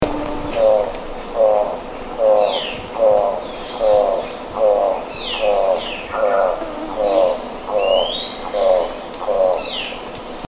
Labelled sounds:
Gould's Toucanet (Selenidera gouldii)
- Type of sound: canto
- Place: Serra da Curiosidade, Carolina-MA, Maranhão, Brazil
- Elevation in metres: 330
- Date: 2016-04-16 10:00
- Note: remarks:para registro; habitat:Mata Úmida de Baixão; recorder:Sony PCM-M10; microphone:Sennheiser ME-066; volume setting:7.; weather:Ensolarado